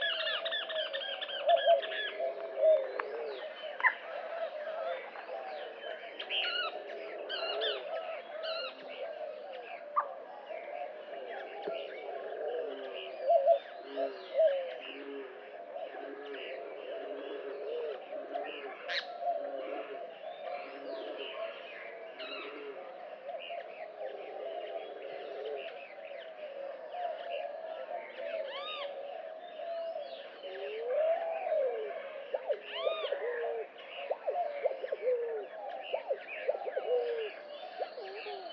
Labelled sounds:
Red-billed Pigeon (Patagioenas flavirostris)